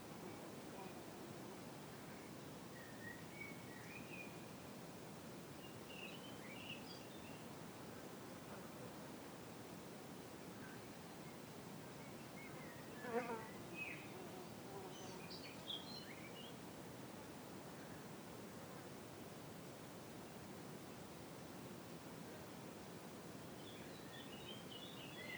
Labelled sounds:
Eurasian Blackcap (Sylvia atricapilla)